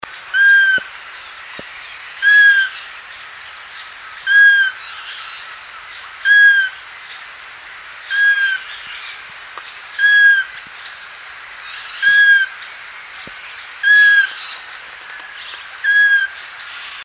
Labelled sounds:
Swainson's Flycatcher (Myiarchus swainsoni)
- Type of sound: flight call
- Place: Posse dos Coqueiros - Areal - RJ, Brazil
- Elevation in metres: 600
- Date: 2007-12-01 08:50